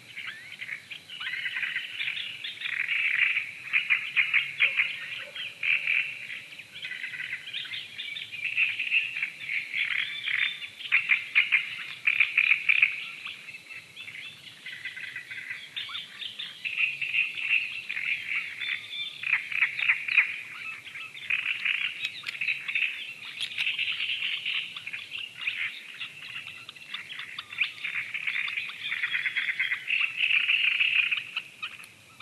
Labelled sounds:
Great Reed Warbler (Acrocephalus arundinaceus)
- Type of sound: song